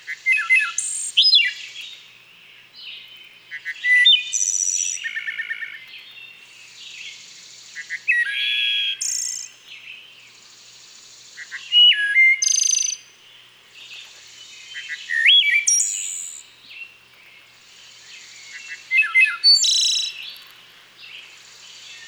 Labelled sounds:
Wood Thrush (Hylocichla mustelina)
- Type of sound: dawn song